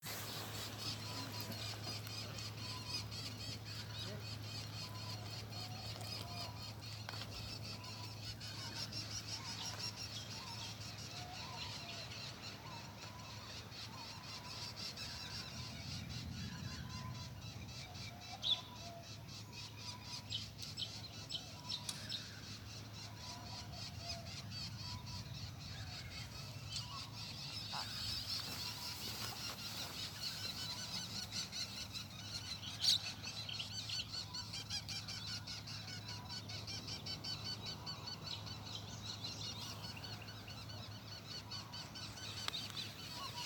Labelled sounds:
Red-winged Parrot (Aprosmictus erythropterus)
- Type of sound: call
- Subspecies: coccineopterus
- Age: adult
- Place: Moth Block (Casuarina Coastal Reserve Land Care Group) (near Tiwi), Darwin Municipality, Northern Territory, Australia
- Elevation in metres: 10
- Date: 2022-05-04 07:04